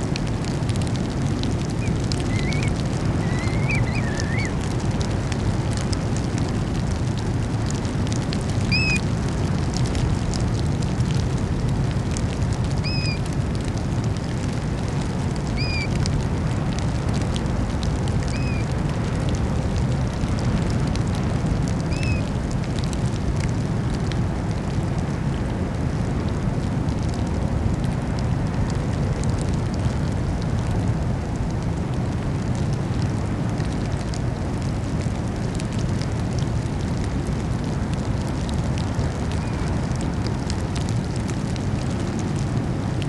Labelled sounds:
European Golden Plover (Pluvialis apricaria)
- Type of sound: nocturnal flight call